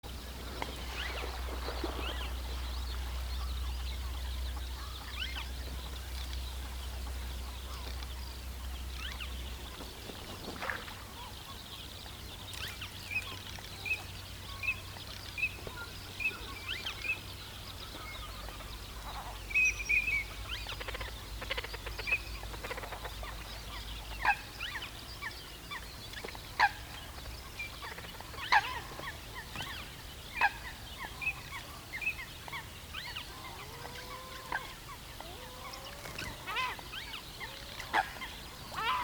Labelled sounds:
Western Marsh Harrier (Circus aeruginosus)
- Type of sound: flight call
- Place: Priyutnoye, Priyutnenskiy rayon, Respublika Kalmykiya, Russian Federation
- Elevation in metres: 20
- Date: 2017-04-14 05:30